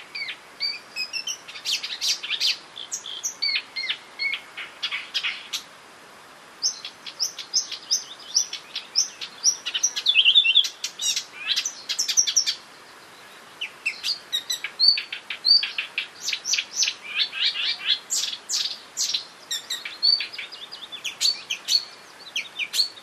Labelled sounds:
Marsh Warbler (Acrocephalus palustris)
- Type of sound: song